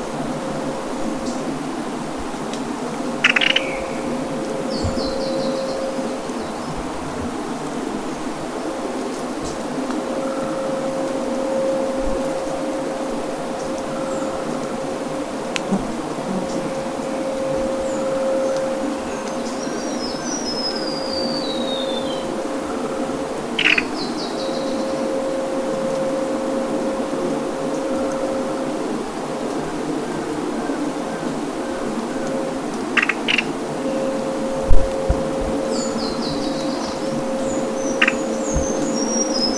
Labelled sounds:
Ochre-faced Tody-Flycatcher (Poecilotriccus plumbeiceps)
- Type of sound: song